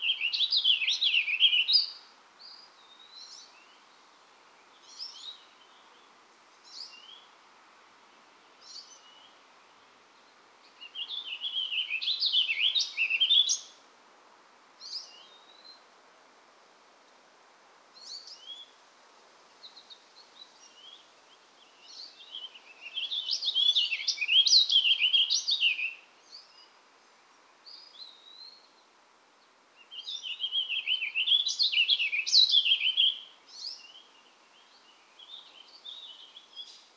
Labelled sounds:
Warbling Vireo (Vireo gilvus)
- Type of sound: song